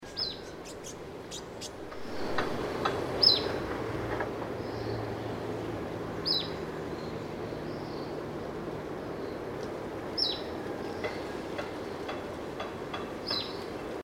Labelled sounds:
Caribbean Elaenia (Elaenia martinica)
- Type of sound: call
- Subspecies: barbadensis
- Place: Oistins, Christ Church, Barbados
- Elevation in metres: 10
- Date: 2019-08-25 07:00